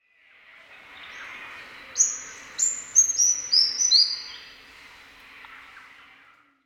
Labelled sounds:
Arafura Fantail (Rhipidura dryas)
- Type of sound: song
- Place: Middle Point, Northern Territory, Australia
- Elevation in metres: 0
- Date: 2012-10-25 08:30